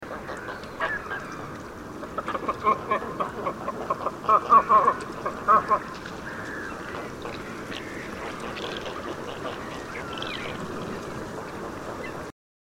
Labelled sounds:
Great Cormorant (Phalacrocorax carbo)
- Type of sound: call
- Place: Lapeyrouse, Ain, Auvergne-Rhône-Alpes, France
- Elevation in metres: 280
- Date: 2020-01-11 09:00